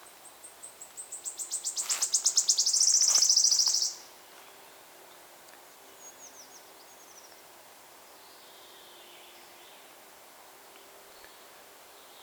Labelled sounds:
Wood Warbler (Phylloscopus sibilatrix)
- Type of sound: song
- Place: Janské Lázně, Trutnov District, Hradec Králové Region, Czech Republic
- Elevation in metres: 1300
- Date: 2014-05-23 14:00